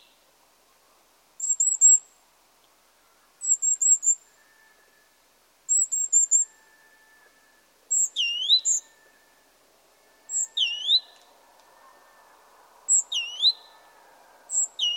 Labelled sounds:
Great Tit (Parus major)